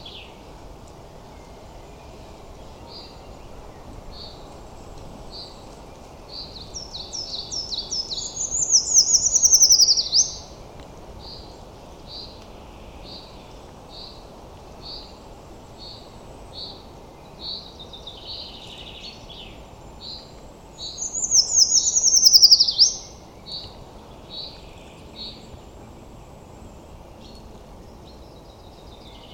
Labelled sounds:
Eurasian Treecreeper (Certhia familiaris)
- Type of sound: song